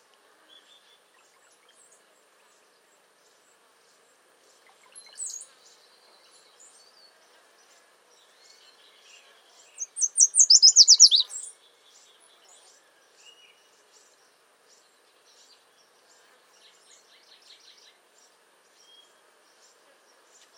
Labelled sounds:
Brown-headed Cowbird (Molothrus ater)